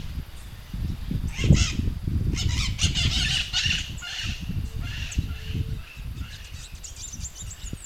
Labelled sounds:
White-eyed Parakeet (Psittacara leucophthalmus)
- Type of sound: flight call
- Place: Huicungo, Mariscal Cáceres Province, San Martin, Peru
- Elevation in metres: 2000
- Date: 2022-07-07 17:30